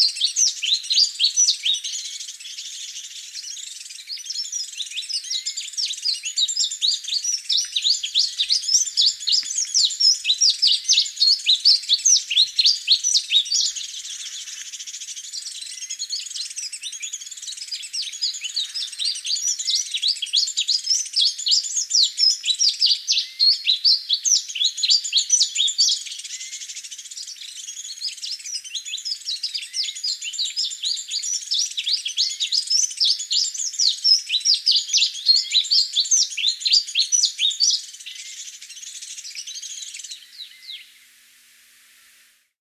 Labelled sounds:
Spectacled Whitestart (Myioborus melanocephalus)
- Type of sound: duet